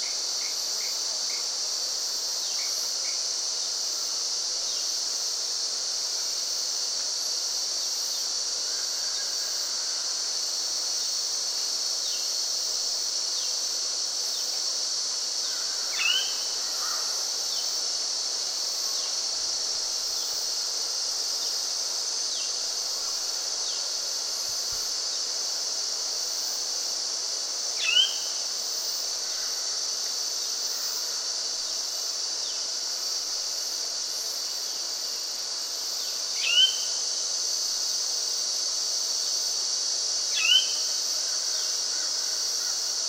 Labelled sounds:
Barred Cuckooshrike (Coracina lineata)
- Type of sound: call